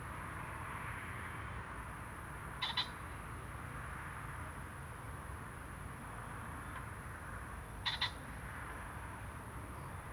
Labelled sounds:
Common Pheasant (Phasianus colchicus)
- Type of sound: call